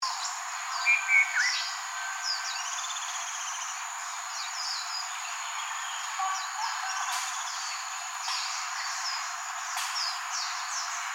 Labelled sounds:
Streak-breasted Scimitar Babbler (Pomatorhinus ruficollis)
- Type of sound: song
- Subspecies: styani
- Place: Huolushan Forset Park, Guangzhou Shi, Guangdong Sheng, China
- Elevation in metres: 80
- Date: 2014-08-23 08:30